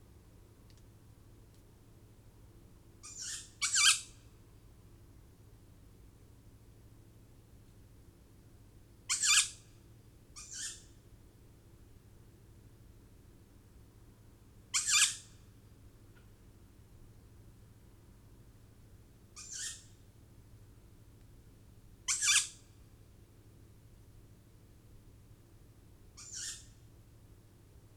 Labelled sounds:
Tawny Owl (Strix aluco)
- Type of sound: begging call